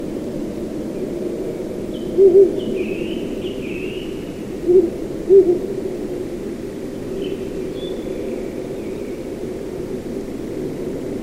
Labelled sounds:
Ural Owl (Strix uralensis)
- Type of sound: alarm call, song
- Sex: male
- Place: Tärnan, Uppland, Sweden
- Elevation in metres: 70
- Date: 2020-06-18 01:36
- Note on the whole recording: Finally that close to Stockholm! :)